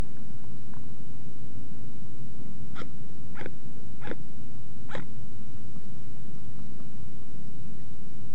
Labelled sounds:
Mute Swan (Cygnus olor)
- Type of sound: grunts, inhalation
- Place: Tacumshane, Wexford, County Wexford, Ireland
- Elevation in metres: 0
- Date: 2022-03-05 23:30